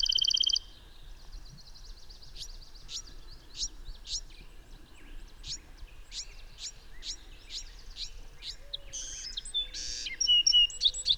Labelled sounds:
Bewick's Wren (Thryomanes bewickii)
- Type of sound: song